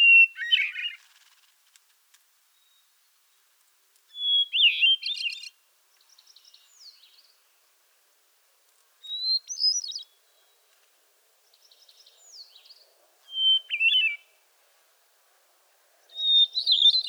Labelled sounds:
Hermit Thrush (Catharus guttatus)
- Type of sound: song